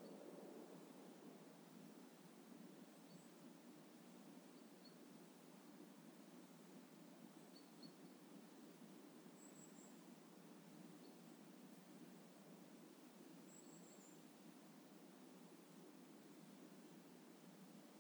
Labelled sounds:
Goldcrest (Regulus regulus)
- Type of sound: call